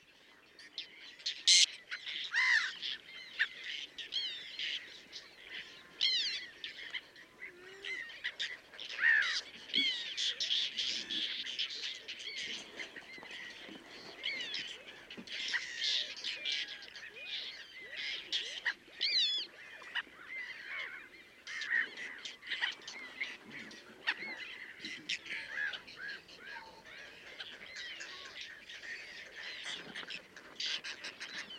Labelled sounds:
Whiskered Tern (Chlidonias hybrida)
- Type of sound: alarm call, call, flight call
- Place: Saint-Joachim, Loire-Atlantique, Pays de la Loire, France
- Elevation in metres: 0
- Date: 2019-06-09 00:00